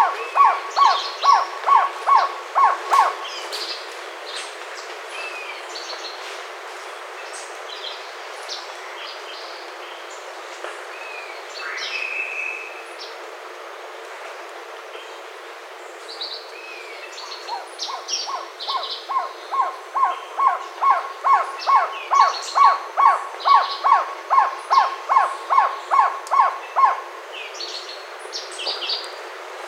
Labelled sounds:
Choco Trogon (Trogon comptus)
- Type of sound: song